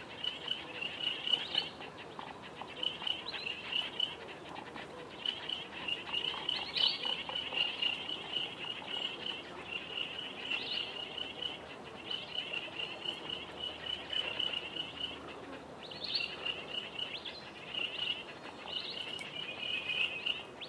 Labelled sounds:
Cape Batis (Batis capensis)
- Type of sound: song